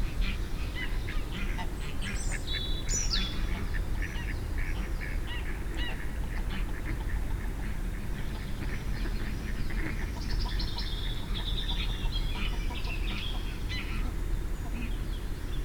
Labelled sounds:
Greylag Goose (Anser anser)
- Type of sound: call